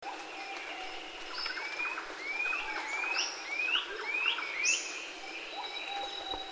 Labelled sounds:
Grey Antwren (Myrmotherula menetriesii)
- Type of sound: subsong
- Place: Purus River, Boca do Acre, State of Amazonas, Brazil
- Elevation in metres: 150
- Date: 2017-06-27 06:30
- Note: FCF02172 - Fonoteca Casa da Floresta